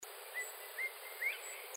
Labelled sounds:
Crested Bobwhite (Colinus cristatus)
- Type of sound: song
- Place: Ferreira Gomes, Amapá, Brazil
- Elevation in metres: 70
- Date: 2017-06-23 06:00